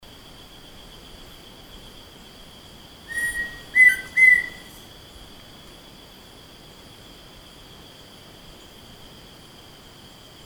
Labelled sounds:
White-bellied Antpitta (Grallaria hypoleuca)
- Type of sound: song
- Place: Reinita Cielo Azul ProAves Reserve, Santander, Colombia
- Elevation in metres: 1400
- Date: 2011-12-10 8:47